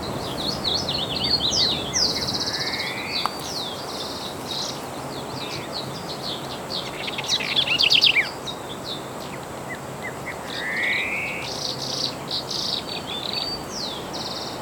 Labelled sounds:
Blue-grey Saltator (Saltator coerulescens)